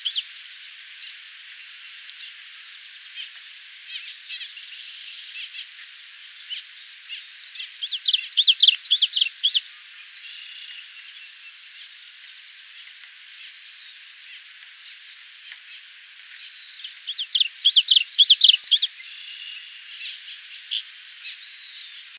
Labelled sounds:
Common Yellowthroat (Geothlypis trichas)
- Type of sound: song